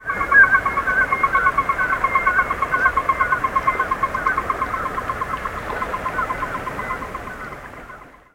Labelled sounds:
Common Scoter (Melanitta nigra)
- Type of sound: wing-beat
- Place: Hurppu, Virolahti, Finland
- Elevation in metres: 0
- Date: 2009-05-15 07:00